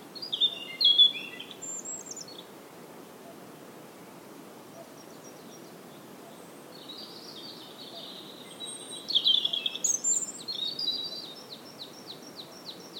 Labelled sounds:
European Robin (Erithacus rubecula)
- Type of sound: song